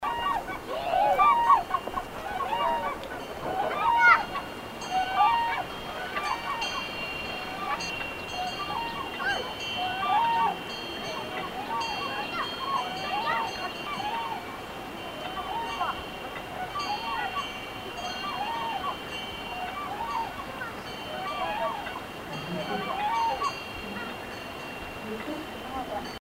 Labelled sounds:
Black-necked Crane (Grus nigricollis)
- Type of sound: call
- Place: Phobjika Valley, Wangdu Phodrang, Bhutan
- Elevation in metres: 2900
- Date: 2012-11-08 16:00
- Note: A total of 104 were seen in several groups milling about in the marshy area in the center of the valley. There is a bell ringing from a small chorten in the foreground